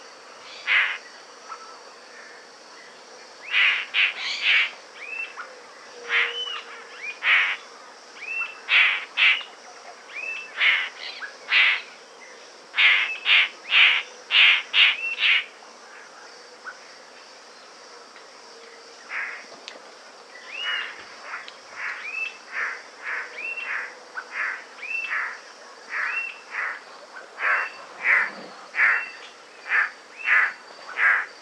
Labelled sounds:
Mato Grosso Antbird (Cercomacra melanaria)